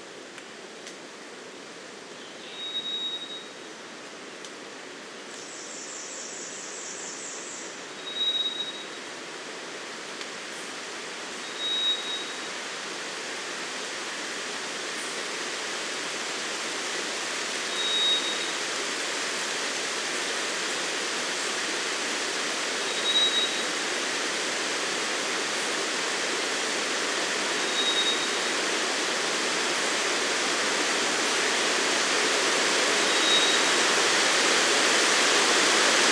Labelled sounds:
Rufous-throated Solitaire (Myadestes genibarbis)
- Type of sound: call